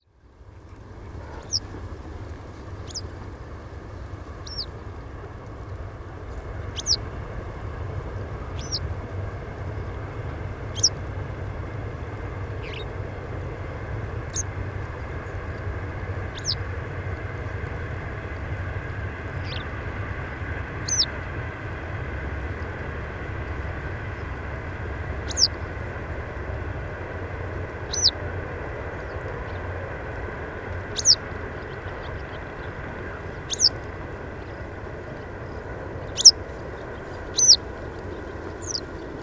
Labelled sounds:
Western Yellow Wagtail (Motacilla flava)
- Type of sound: call, song
- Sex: male
- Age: adult
- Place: Wulumuqi, China
- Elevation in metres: 800
- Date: 2018-05-15 11:00